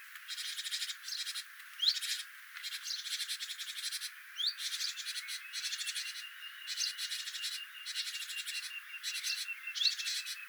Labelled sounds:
Great Tit (Parus major)
- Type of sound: alarm call